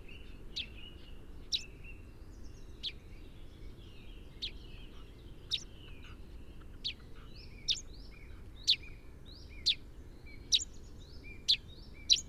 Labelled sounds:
Eurasian Tree Sparrow (Passer montanus)
- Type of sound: call